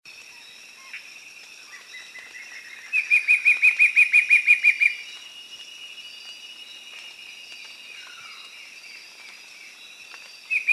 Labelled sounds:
East Amazonian Fire-eye (Pyriglena leuconota)
- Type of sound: duet, song
- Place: Estação Ecológica de Murici, Murici, Alagoas, Brazil
- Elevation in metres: 600
- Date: 2017-04-14 5:25
- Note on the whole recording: DCB 732-15